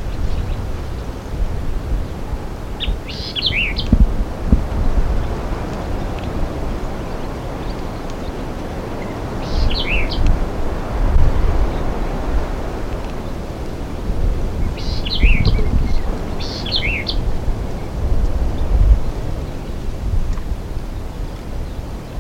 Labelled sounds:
White-eyed Vireo (Vireo griseus)
- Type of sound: song